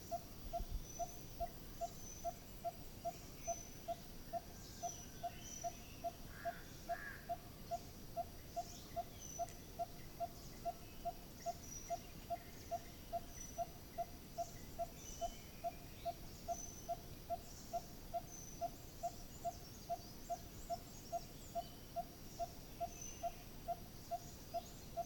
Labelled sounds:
Malabar Barbet (Psilopogon malabaricus)
- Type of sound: call